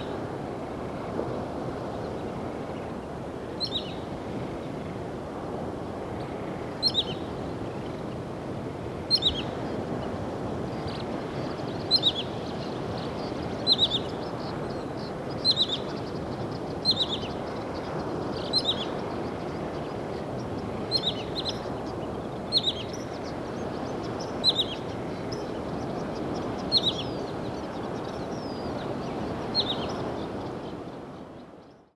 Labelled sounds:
Wood Sandpiper (Tringa glareola)
- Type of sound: call